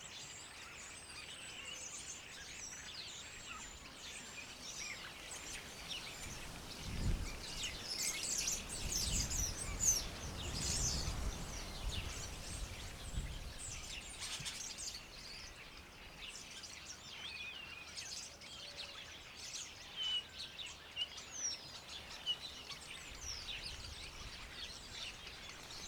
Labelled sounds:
Common Starling (Sturnus vulgaris)
- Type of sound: call